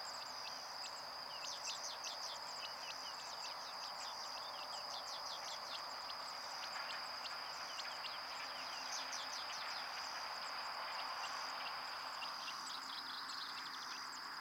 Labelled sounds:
Harlequin Quail (Coturnix delegorguei)
- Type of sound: song